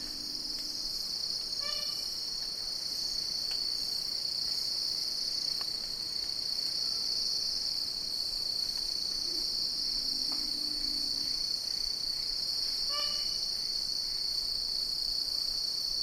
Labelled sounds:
Halmahera Paradise-crow (Lycocorax pyrrhopterus)
- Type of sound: call
- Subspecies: morotensis
- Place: Jalan Logging Besar, East Morotai, Morotai Island, North Maluku, Indonesia
- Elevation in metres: 820
- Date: 2014-07-07 11:43
- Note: Presumed avertising call. Along an abandoned logging track, at the edge of logged / primary forest